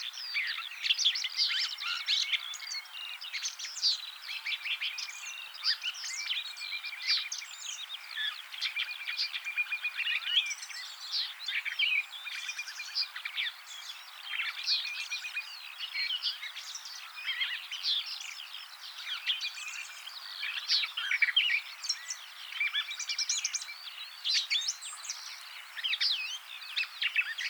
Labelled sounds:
Song Thrush (Turdus philomelos)